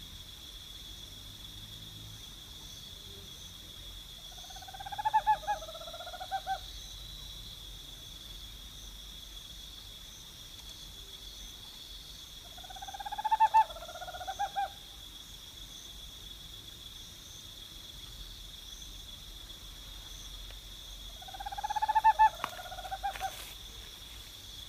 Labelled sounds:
Tropical Screech Owl (Megascops choliba)